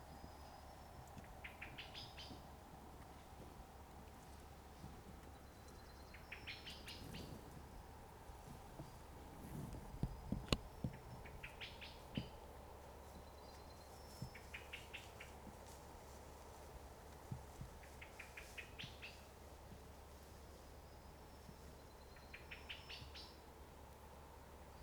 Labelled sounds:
Common Blackbird (Turdus merula)
- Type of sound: alarm call
- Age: adult
- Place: Gmina Białośliwie, Powiat pilski, Wielkopolskie, Poland
- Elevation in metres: 60
- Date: 2020-07-20 20:00